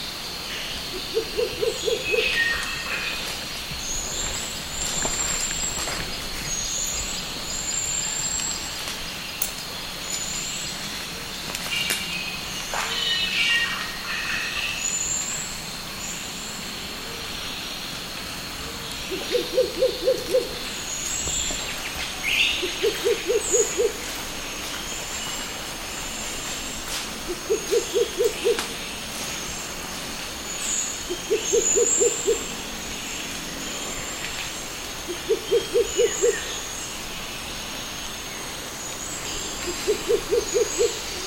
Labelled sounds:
Oberholser's Fruit Dove (Ptilinopus gularis)
- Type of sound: song
- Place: Tambun, West Dumoga, North Sulawesi, Indonesia
- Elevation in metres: 160
- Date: 2013-09-22 09:30